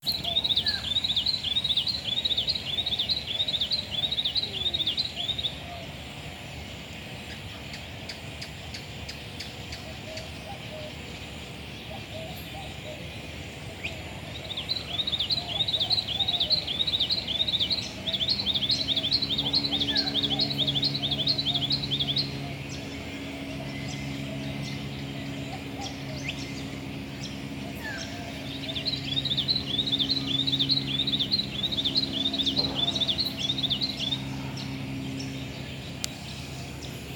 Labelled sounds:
Green-backed Gerygone (Gerygone chloronota)
- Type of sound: song
- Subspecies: chloronota
- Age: adult
- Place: Charles Darwin University, Darwin Municipality, Northern Territory, Australia
- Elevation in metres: 10
- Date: 2021-04-20 06:33
- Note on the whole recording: reeling song